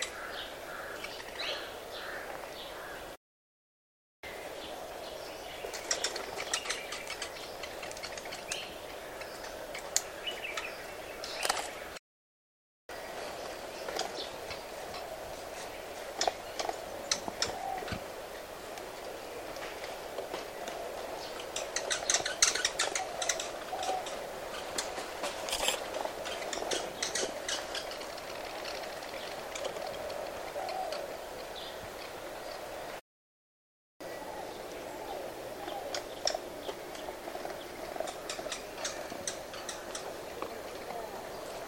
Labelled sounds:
Yellow-crowned Woodpecker (Leiopicus mahrattensis)
- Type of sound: call